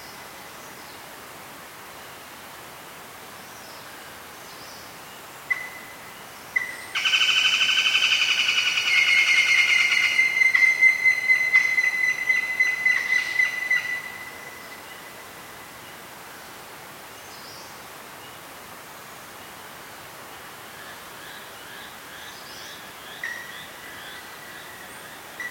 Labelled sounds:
Grey-headed Woodpecker (Picus canus)